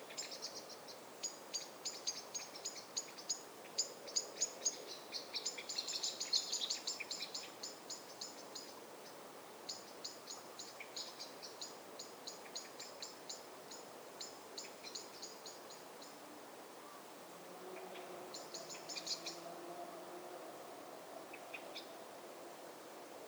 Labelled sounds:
Common Blackbird (Turdus merula)